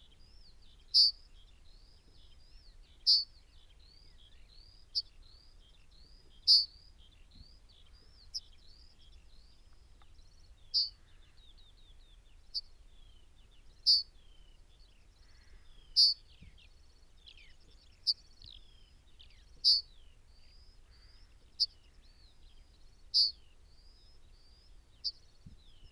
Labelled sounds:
Yellowhammer (Emberiza citrinella)
- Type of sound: call